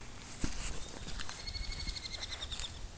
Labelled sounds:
Merlin (Falco columbarius)
- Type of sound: flight call
- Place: Les Laurentides Regional County Municipality (near Val-David), Laurentides, Quebec, Canada
- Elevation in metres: 400
- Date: 2022-09-30 14:00
- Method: in the hand